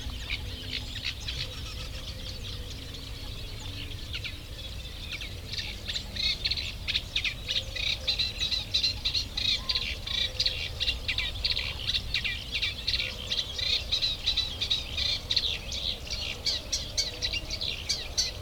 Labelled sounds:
Eurasian Reed Warbler (Acrocephalus scirpaceus)
- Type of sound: song